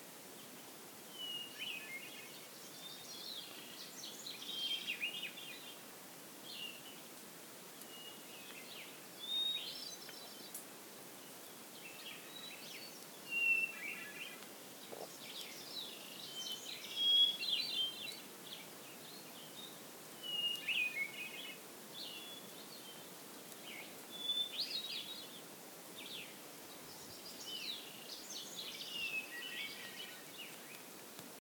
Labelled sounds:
Hermit Thrush (Catharus guttatus)
- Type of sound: song